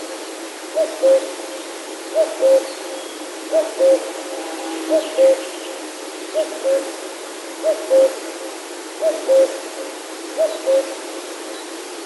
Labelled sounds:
Common Cuckoo (Cuculus canorus)
- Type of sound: song